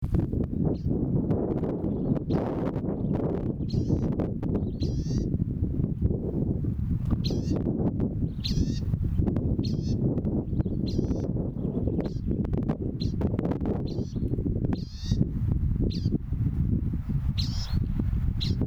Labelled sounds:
Lazy Cisticola (Cisticola aberrans)
- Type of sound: call
- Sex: male
- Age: adult
- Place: Hwiti Mountain, Haernertsburg, Limpopo, South Africa
- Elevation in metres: 1800
- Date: 2020-03-12 10:00